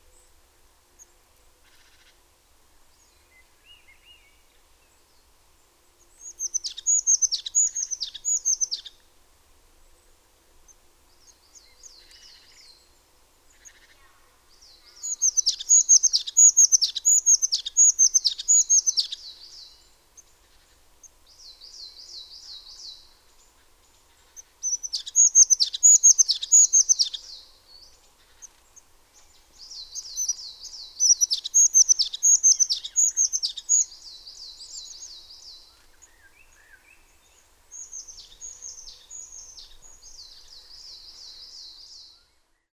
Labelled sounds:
European Crested Tit (Lophophanes cristatus)
- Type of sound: song